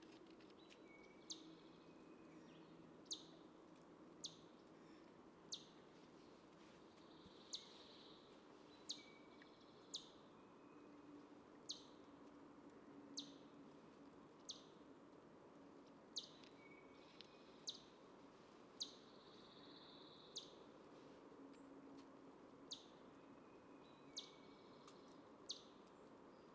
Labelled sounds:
Ovenbird (Seiurus aurocapilla)
- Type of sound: song